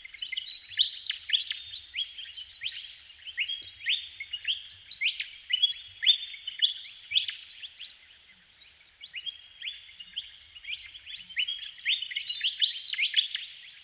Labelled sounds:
Willie Wagtail (Rhipidura leucophrys)
- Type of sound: song